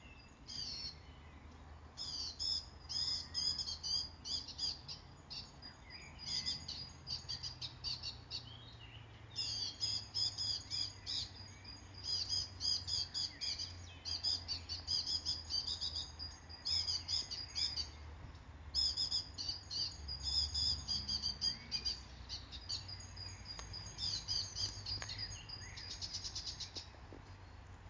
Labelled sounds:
Eurasian Blackcap (Sylvia atricapilla)
- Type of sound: aberrant, song
- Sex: male
- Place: Tübingen, Tübingen, Baden-Württemberg, Germany
- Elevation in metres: 320
- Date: 2022-04-24 18:11
- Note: Original sound file, just converted in mp3